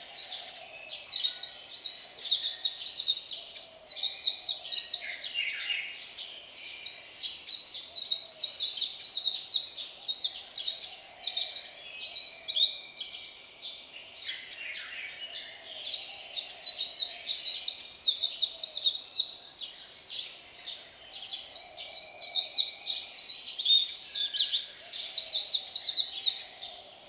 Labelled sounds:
Swinhoe's White-eye (Zosterops simplex)
- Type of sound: dawn song